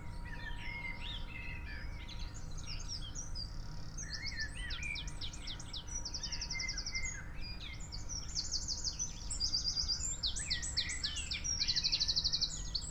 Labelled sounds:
Eurasian Wren (Troglodytes troglodytes)
- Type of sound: song